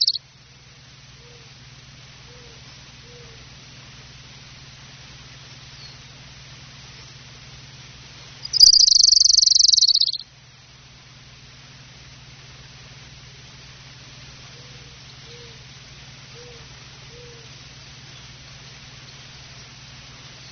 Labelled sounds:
Orange-crowned Warbler (Leiothlypis celata)
- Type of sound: song